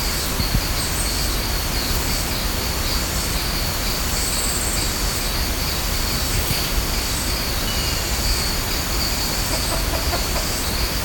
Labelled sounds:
Madagascar Blue Pigeon (Alectroenas madagascariensis)
- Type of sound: song